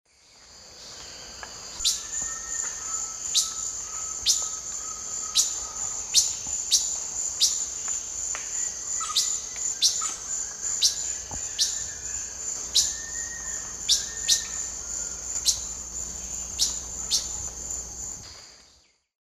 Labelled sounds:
Amazonian Grosbeak (Cyanoloxia rothschildii)
- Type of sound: call
- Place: Orellana: 'Tiputini Biodiversity Station', Ecuador
- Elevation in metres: 235